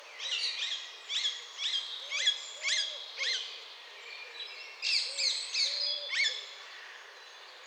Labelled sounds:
Alexandrine Parakeet (Psittacula eupatria)
- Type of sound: call, song
- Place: Antony, Hauts-de-Seine, Île-de-France, France
- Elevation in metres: 60
- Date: 2021-03-14 07:30